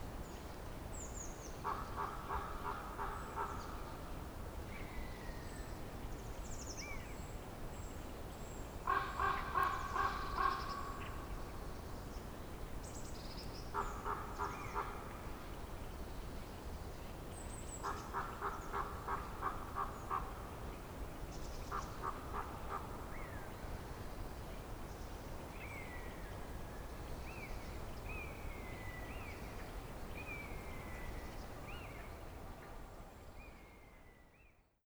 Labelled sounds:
Northern Raven (Corvus corax)
- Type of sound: call